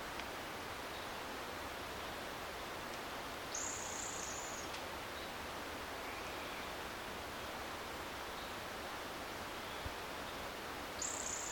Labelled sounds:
Spotted Barbtail (Premnoplex brunnescens)